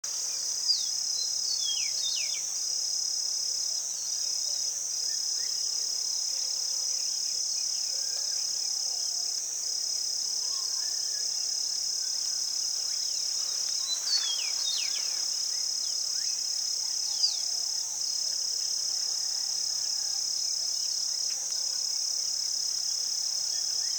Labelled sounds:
Eastern Meadowlark (Sturnella magna)
- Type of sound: song
- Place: Finca Cashapa, Rio Amarillo, Sta. Rita de Copán, Honduras
- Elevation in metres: 700
- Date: 2014-08-31 07:00